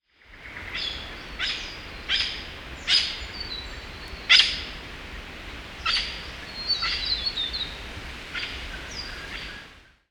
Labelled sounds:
Australian King Parrot (Alisterus scapularis)
- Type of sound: flight call
- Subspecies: scapularis
- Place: Benarkin State Forest, Queensland, Australia
- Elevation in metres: 360
- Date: 2018-09-12 17:00